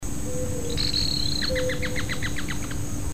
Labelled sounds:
Black Manakin (Xenopipo atronitens)
- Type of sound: call
- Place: c16 km W Guayara, Beni, BO, Bolivia
- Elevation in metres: 250
- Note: Not seen. Loose trill at beginning is part of display song from Camptostoma obsoletum; series of chip notes is Xenopipo. Stunted forest at edge of cerrado grassland